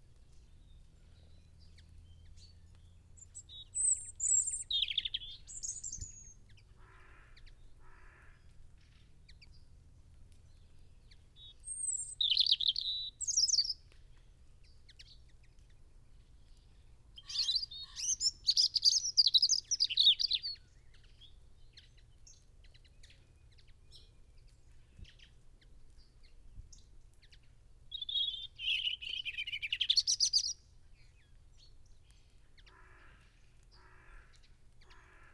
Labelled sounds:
European Robin (Erithacus rubecula)
- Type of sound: song